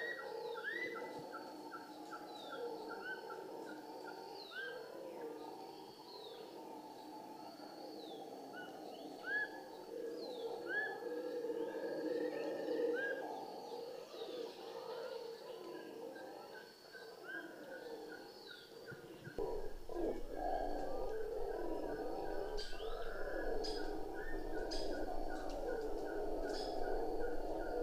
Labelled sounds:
Ferruginous Pygmy Owl (Glaucidium brasilianum)
- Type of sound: song